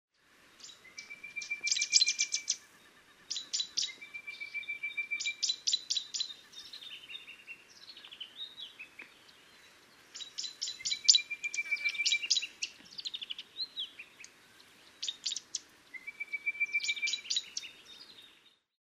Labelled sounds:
Drakensberg Prinia (Prinia hypoxantha)
- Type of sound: song
- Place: Spioenkop Dam area, Kwazulu-Natal, South Africa
- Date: 2014-10-27 13:00